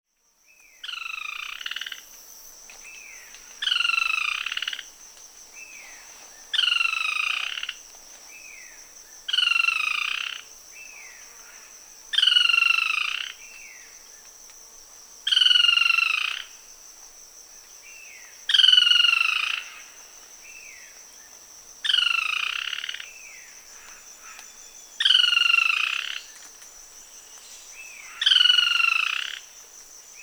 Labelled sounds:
Chestnut-crowned Foliage-gleaner (Automolus rufipileatus)
- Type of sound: canto
- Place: Fazenda Experimental Catuaba, Brazil
- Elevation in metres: 220
- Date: 2018-07-17 10:10